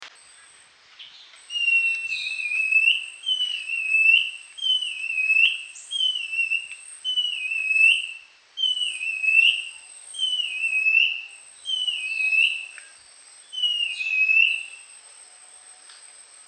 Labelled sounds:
Cinereous Mourner (Laniocera hypopyrra)
- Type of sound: song
- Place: Parque Ecológico de Gunma, Santa Bárbara do Pará, Para, Brazil
- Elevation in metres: 30
- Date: 2015-08-08 11:00